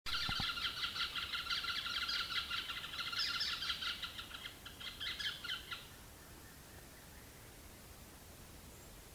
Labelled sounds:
Rusty-backed Spinetail (Cranioleuca vulpina)
- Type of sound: call
- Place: vereda El Delirio, Orocue, Casanare, Colombia
- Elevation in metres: 130
- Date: 2011-07-12 07:40